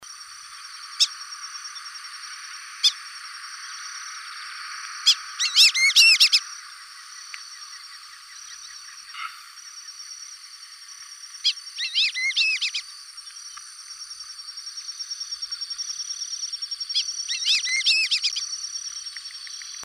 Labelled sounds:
Black-bellied Whistling Duck (Dendrocygna autumnalis)
- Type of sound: flight call
- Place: Piracicaba, São Paulo, Brazil
- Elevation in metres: 460
- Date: 2013-02-22 10:00